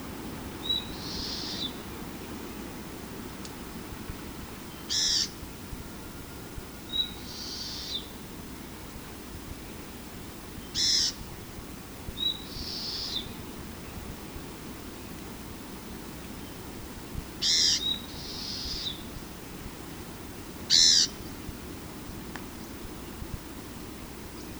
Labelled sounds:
Ochre-rumped Antbird (Drymophila ochropyga)